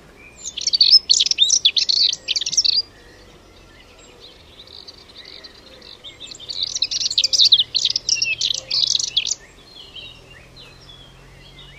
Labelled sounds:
Moltoni's Warbler (Curruca subalpina)
- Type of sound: song